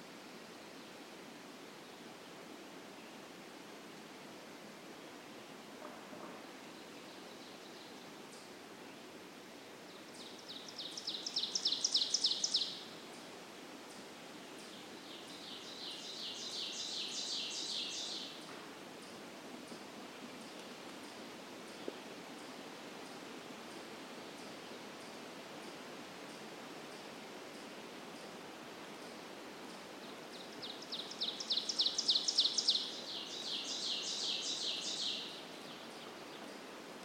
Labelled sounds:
Ovenbird (Seiurus aurocapilla)